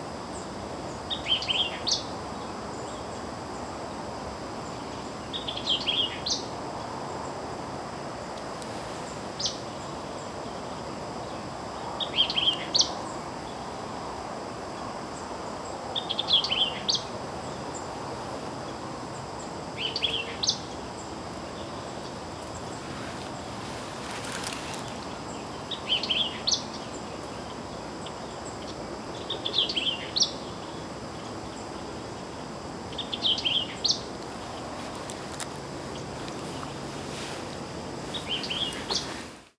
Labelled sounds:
White-eyed Vireo (Vireo griseus)
- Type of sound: song